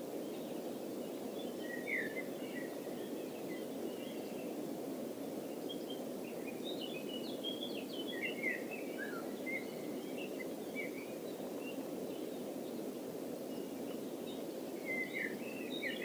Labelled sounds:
Common Blackbird (Turdus merula)
- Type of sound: song